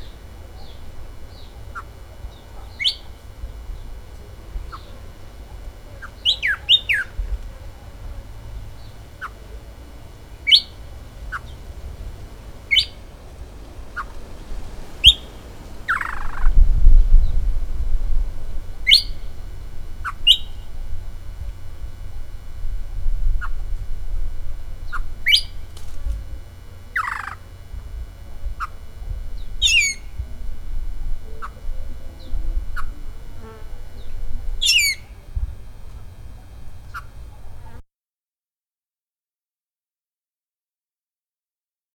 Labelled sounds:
Blue Mockingbird (Melanotis caerulescens)
- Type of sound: song